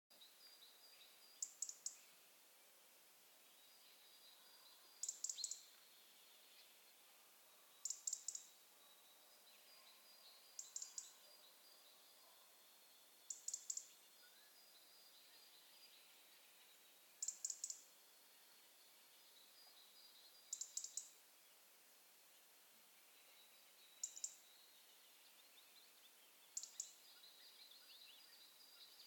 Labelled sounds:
European Robin (Erithacus rubecula)
- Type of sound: call
- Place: La Porte-du-Der, Haute-Marne, Grand Est, France
- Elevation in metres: 170
- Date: 2021-04-18 10:28
- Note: Filtre passe-haut. Forêt, spécimen au niveau du sol sur le bas-côté d'un chemin. Temps nuageux